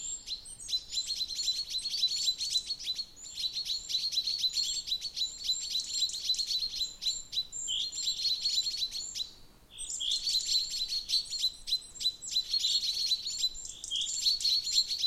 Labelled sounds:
Common Chaffinch (Fringilla coelebs)
- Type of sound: alarm call
- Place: Stolowe Mts. National Park, Kłodzko County, Lower Silesian Voivodeship, Poland
- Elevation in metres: 750
- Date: 2016-07-10 06:30